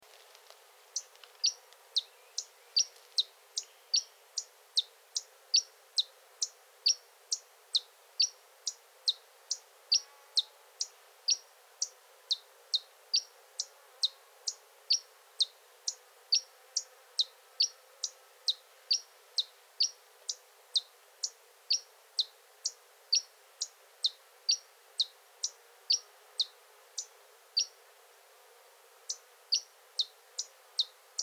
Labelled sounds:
White-vented Violetear (Colibri serrirostris)
- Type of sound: song
- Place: Agulhas Negras (Puesto de Avanzada), Planalto, PN Itatiaia, Rio de Janeiro, Brazil
- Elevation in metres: 2430
- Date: 2017-02-08 15:00